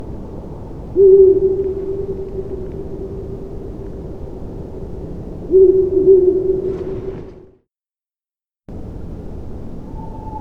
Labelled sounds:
Ural Owl (Strix uralensis)
- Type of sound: alarm call, song
- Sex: male
- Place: Rörsby, Uppsala, Uppsala län, Sweden
- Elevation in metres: 30
- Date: 2021-03-01 01:43
- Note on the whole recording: Strix uralensis hoots at the beginning, but 00:09 a neighboring Strix aluco male starts hooting. Strix uralensis then shifts to defensive calls 00:59, threatening Strix aluco. After fending off the Strix aluco male, new turf wars ensues in XC625470